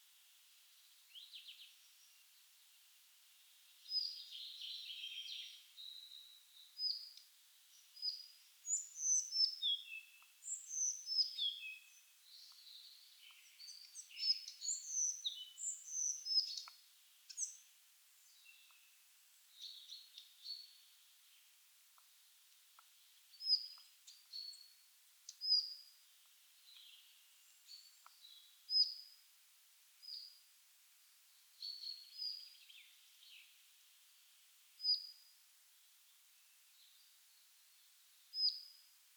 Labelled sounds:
Collared Flycatcher (Ficedula albicollis)